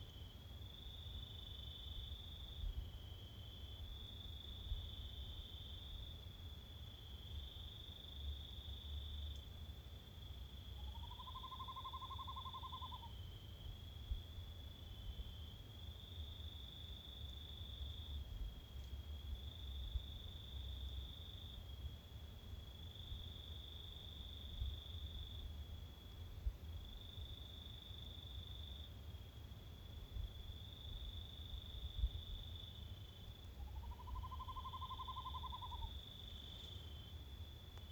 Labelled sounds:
Santa Marta Screech Owl (Megascops gilesi)
- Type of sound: feet song